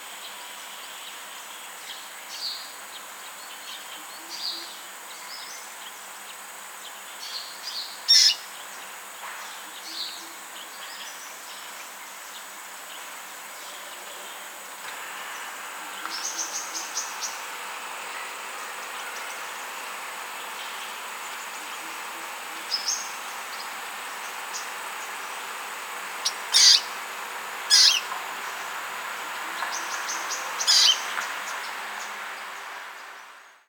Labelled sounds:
Copper-throated Sunbird (Leptocoma calcostetha)
- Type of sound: call